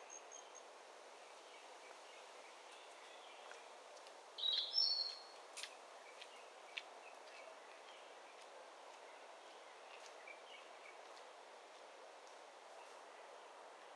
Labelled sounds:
Narcissus Flycatcher (Ficedula narcissina)
- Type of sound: song